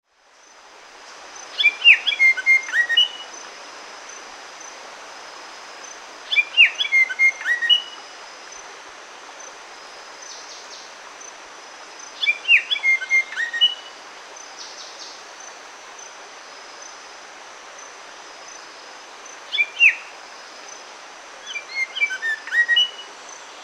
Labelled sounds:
Spotted Fantail (Rhipidura perlata)
- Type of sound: song
- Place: SAFE project, Sabah, Borneo, Malaysia
- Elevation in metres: 400